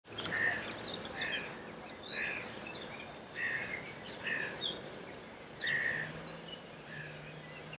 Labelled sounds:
Hooded Crow (Corvus cornix)
- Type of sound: song
- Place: Ascona, Locarno, Ticino, Switzerland
- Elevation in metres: 200
- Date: 2017-05-31 09:30